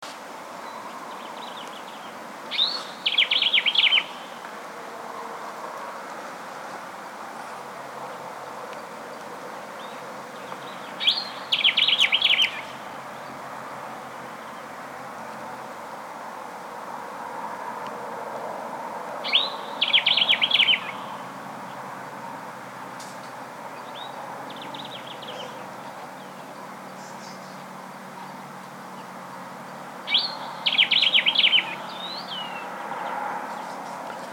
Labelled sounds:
Sombre Greenbul (Andropadus importunus)
- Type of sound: song
- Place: Harold Porter Botanical Gardens, Betty's Bay, South Africa
- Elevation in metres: 30
- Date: 2013-01-27